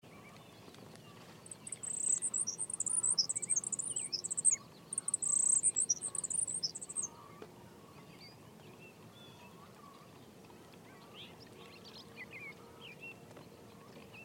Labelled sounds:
Grasshopper Sparrow (Ammodramus savannarum)
- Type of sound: song
- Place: Ovid, Seneca County, New York, United States
- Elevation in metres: 280
- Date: 2020-06-01 08:00
- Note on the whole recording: There was background noise of barnyard geese and traffic